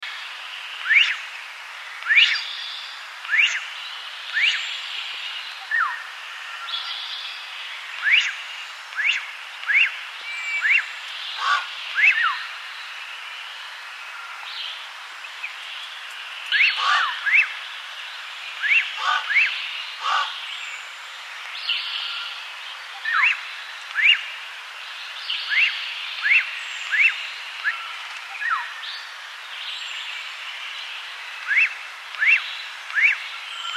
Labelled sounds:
African Black Duck (Anas sparsa)
- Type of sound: call
- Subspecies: sparsa
- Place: Bathurst, South Africa
- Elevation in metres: 200
- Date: 2010-09-09 7:50